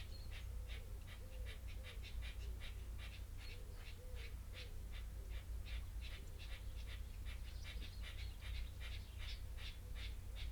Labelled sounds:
Red-legged Partridge (Alectoris rufa)
- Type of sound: call
- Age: adult
- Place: Ryedale District (near West Lutton), North Yorkshire, England, United Kingdom
- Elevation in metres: 90
- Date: 2021-04-10 09:10
- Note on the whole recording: Red-legged partridge call ... dpa 4060s clipped to bag to Zoom H5 ... unedited unattended recording ... background noise